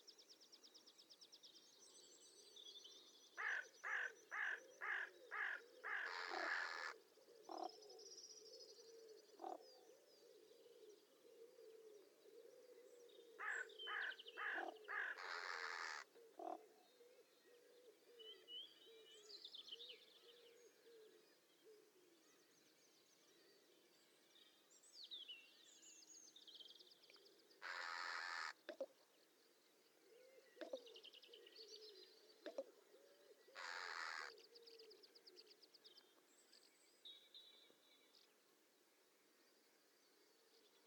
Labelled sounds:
Northern Raven (Corvus corax)
- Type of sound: call